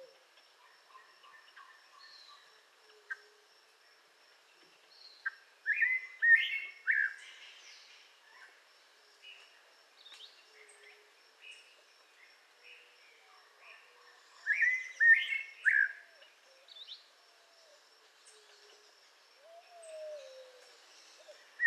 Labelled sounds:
Rufous-backed Thrush (Turdus rufopalliatus)